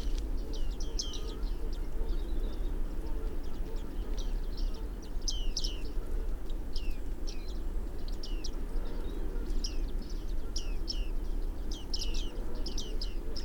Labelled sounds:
Bearded Reedling (Panurus biarmicus)
- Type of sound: call